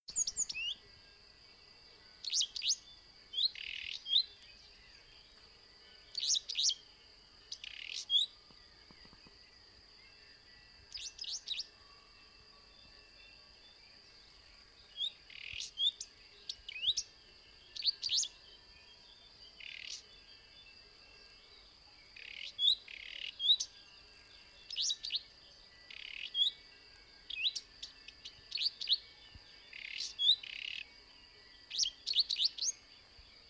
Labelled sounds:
Whinchat (Saxicola rubetra)
- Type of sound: song
- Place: Villard St Christophe, France
- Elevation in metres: 1080
- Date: 2011-05-25 10:00